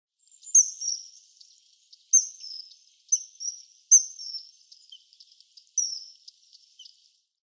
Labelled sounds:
Common Kingfisher (Alcedo atthis)
- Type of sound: call
- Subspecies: atthis
- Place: Powiat bełchatowski, województwo łódzkie, Poland
- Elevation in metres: 200
- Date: 2020-08-20 18:00